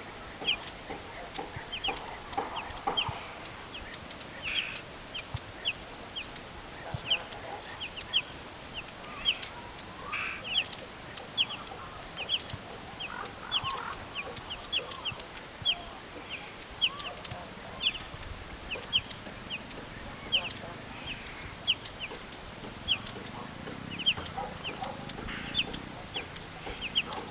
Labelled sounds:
Whinchat (Saxicola rubetra)
- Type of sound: alarm call